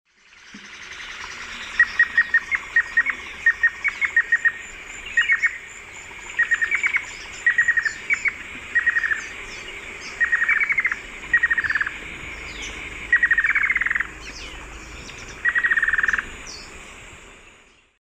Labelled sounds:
Black-and-white Antbird (Myrmochanes hemileucus)
- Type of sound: duet, song
- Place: Orellana: river island at Añangu, Ecuador
- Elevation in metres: 220